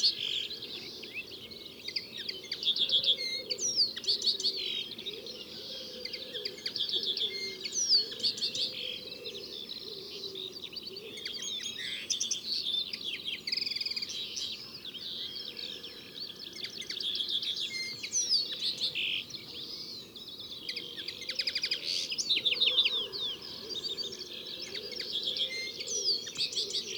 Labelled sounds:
Common Linnet (Linaria cannabina)
- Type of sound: song